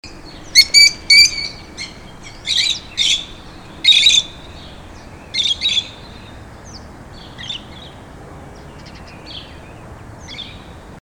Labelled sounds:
Rosy-faced Lovebird (Agapornis roseicollis)
- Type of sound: call, flight call
- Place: Polytechnic of Nambia, Windhoek, Namibia
- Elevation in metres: 1700
- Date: 2013-10-31 08:05
- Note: High-pass filter for traffic noise. First 1.5 sec are calls from a sitting bird. Then, two birds take off and the rest are flight calls. Observe different structure, but same sound color. Residential area in downtown Windhoek